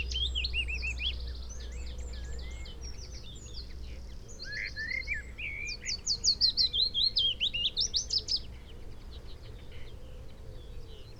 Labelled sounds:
Willow Warbler (Phylloscopus trochilus)
- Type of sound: song